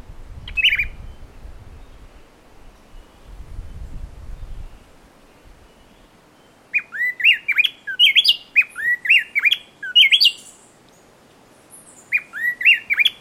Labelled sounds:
Grey-breasted Wood Wren (Henicorhina leucophrys)
- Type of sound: song